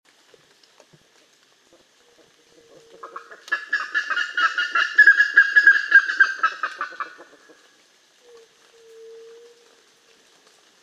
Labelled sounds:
Plumbeous Ibis (Theristicus caerulescens)
- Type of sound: call, duet
- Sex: female, male
- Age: adult
- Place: Barba Azul Nature Reserve, Beni, Bolivia
- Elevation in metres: 150
- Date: 2021-11-17 07:33
- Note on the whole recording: not seen; apparently two perched birds; four outbursts, each starting and ending with a series of low-volume grunts by the other bird; at start, 1:06, 3:13, 7:54; interval shortened at 8:03 for one more duet